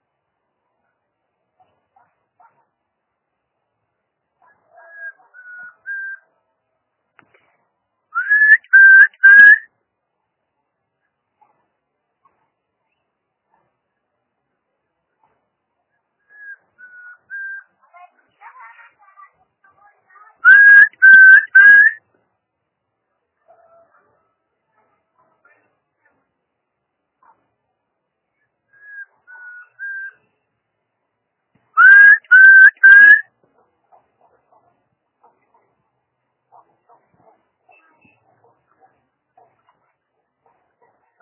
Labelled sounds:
Chestnut-crowned Antpitta (Grallaria ruficapilla)
- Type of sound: call